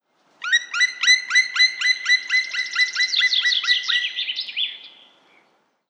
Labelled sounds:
Black Woodpecker (Dryocopus martius)
- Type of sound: call
- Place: Fårskäret, Nordmaling Municipality, Västerbottens län, Sweden
- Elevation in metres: 0
- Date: 2022-05-04 11:00